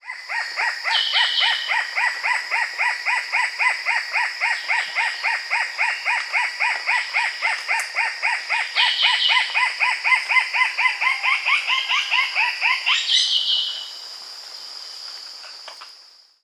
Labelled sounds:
Speckled Boobook (Ninox punctulata)
- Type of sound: song
- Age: adult
- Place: Palolo, Sulawesi Tengah, Indonesia
- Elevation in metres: 600
- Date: 2012-06-26 05:30